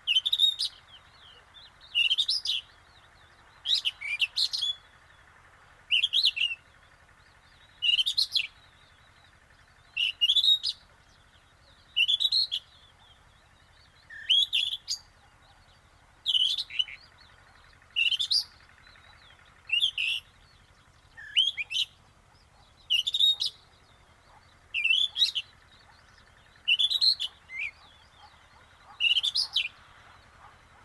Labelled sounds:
Rufous-tailed Scrub Robin (Cercotrichas galactotes)
- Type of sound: song